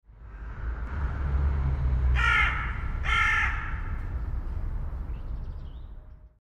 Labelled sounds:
Carrion Crow (Corvus corone)
- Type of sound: call
- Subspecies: corone
- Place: Collinistrasse, Mannheim, Germany
- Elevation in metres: 97
- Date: 2012-02-01 7:40
- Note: some more Carrion-crow-sounds picked from a recording made in the morning at a nightime roost in an urban backyard. Birds seen but impossible to tell which one made the sound. No unusual behaviour noticed. Recording equipment: 2x sennheiser mkh20 + Sounddevices 702